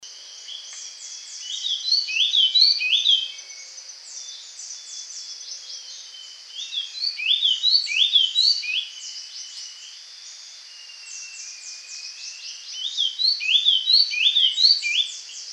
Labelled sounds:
Elegant Tit (Pardaliparus elegans)
- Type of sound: song
- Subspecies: visayanus
- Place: Nug-As Forest, Alcoy, Cebu, Central Visayas, Philippines
- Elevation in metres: 750
- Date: 2020-03-01 07:02